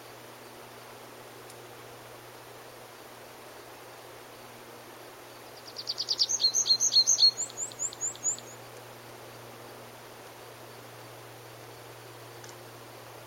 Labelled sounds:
Tree Pipit (Anthus trivialis)
- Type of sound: song